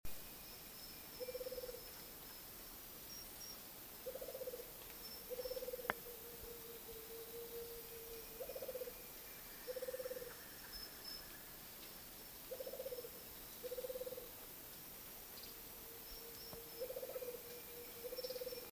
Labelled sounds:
Rufous-capped Motmot (Baryphthengus ruficapillus)
- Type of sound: song
- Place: São Miguel Arcanjo, São Paulo, Brazil
- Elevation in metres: 650
- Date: 2014-03-01 05:00